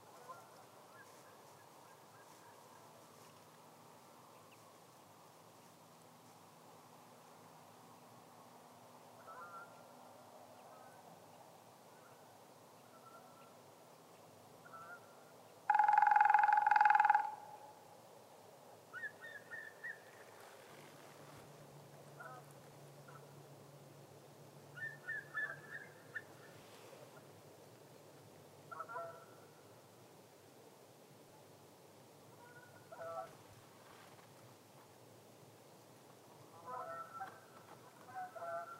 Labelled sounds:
Grey-headed Woodpecker (Picus canus)
- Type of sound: drumming